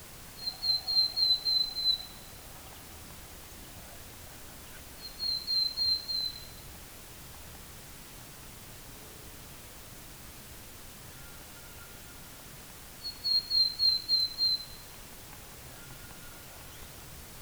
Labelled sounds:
Willow Tit (Poecile montanus)
- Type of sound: song